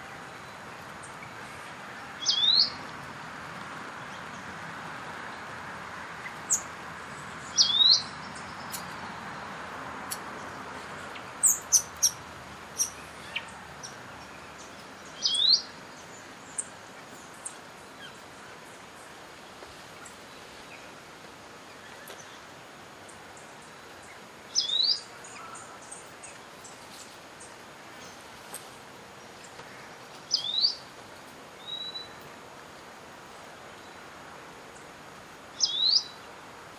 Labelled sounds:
Forest Elaenia (Myiopagis gaimardii)
- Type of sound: song